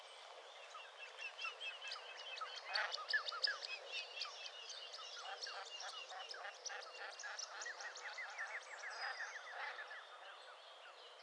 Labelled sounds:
Common Shelduck (Tadorna tadorna)
- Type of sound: flight call
- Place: Arrondissement de Brest (near La Forest-Landerneau), Finistere, Brittany, France
- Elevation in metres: 100
- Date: 2022-04-03 09:30
- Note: Flying over the forest (strange !)